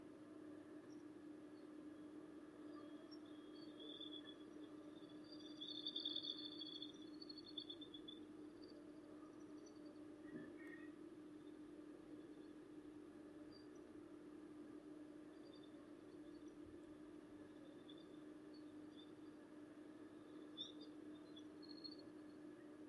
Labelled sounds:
Alpine Swift (Tachymarptis melba)
- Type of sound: flight call
- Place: Plaça Vila VNG - Catalunya, Spain
- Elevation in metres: 20
- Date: 2020-03-29 20:20